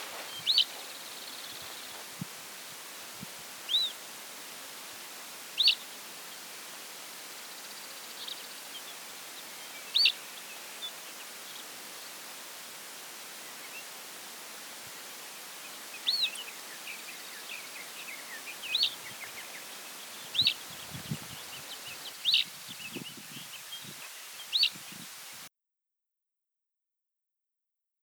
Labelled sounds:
American Grey Flycatcher (Empidonax wrightii)
- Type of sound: call, song
- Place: Beattys Butte x Lone Grave Rd - Lake County, Oregon, United States
- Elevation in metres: 1600
- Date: 2018-06-03 08:19
- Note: Bird seen giving recorded vocalizations from top of various sage plants. Recorded with an iPhone 6. Modifications: 6dB high pass at 1000kHz, 5db amplification. 0.37 seconds of recording removed at 2 seconds